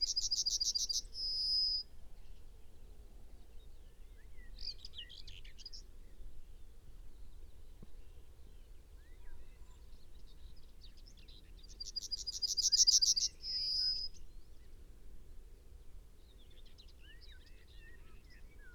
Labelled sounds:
Yellowhammer (Emberiza citrinella)
- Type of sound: song